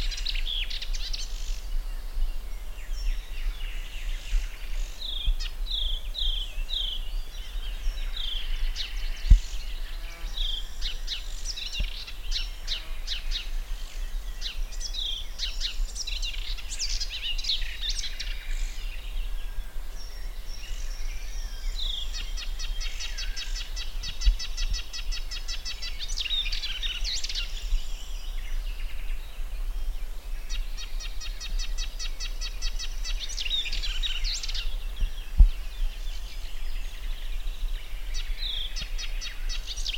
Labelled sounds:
Melodious Warbler (Hippolais polyglotta)
- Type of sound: song